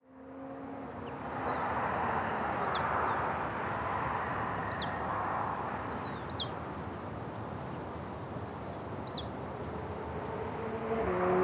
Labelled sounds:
Common Chiffchaff (Phylloscopus collybita)
- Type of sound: call, sweeoo call
- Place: Ludwigsburg (near Eberdingen), Stuttgart, Baden-Württemberg, Germany
- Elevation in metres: 320
- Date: 2019-10-14 10:11
- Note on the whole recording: Sweeoo call. Foraging in field hedge. Highpass-Filter 75 Hz 48 dB, 400 Hz 6 dB, Volume +6 dB. Common Chiffchaff (Phylloscopus collybita) sweeoo calls 2019